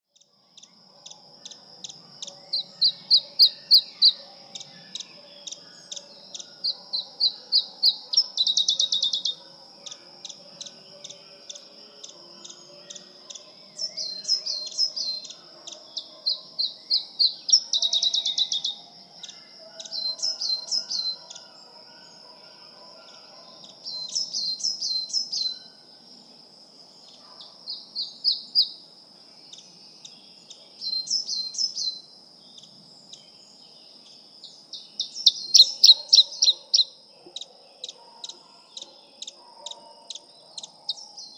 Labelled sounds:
Iberian Chiffchaff (Phylloscopus ibericus)
- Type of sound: song, subsong
- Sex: male
- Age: adult
- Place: Xinzo, Brión, A Coruña, Galicia, Spain
- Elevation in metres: 100
- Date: 2023-06-02 20:00
- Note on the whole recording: Learning to sing